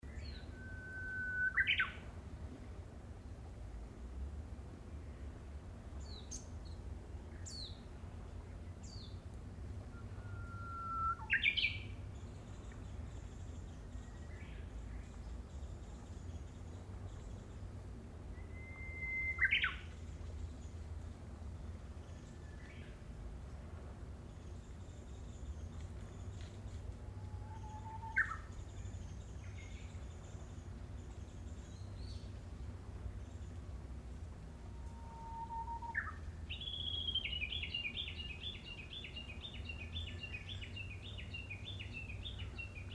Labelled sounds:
Japanese Bush Warbler (Horornis diphone)
- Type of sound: song
- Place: Ninoshima, Hiroshima, Japan
- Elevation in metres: 20
- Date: 2019-05-15 07:30
- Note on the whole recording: Daytime recording on a small path among trees, we can hear this bird all day long on the island at this time of the year